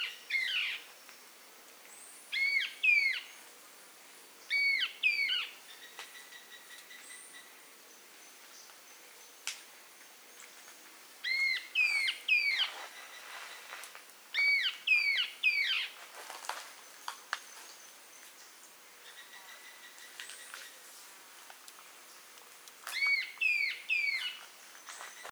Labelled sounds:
Peruvian Warbling Antbird (Hypocnemis peruviana)